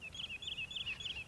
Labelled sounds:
Wood Sandpiper (Tringa glareola)
- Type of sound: flight call
- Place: Gmina Krzywiń (near Jerka), Kościan County, Greater Poland Voivodeship, Poland
- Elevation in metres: 70
- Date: 2021-08-10 10:34
- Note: Flooded meadows in small river valley. Recorder Zoom H5+Sennheiser MKE600. No edit